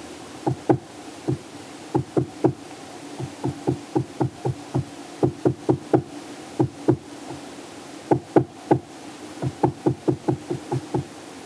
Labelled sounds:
Black Woodpecker (Dryocopus martius)
- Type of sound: drumming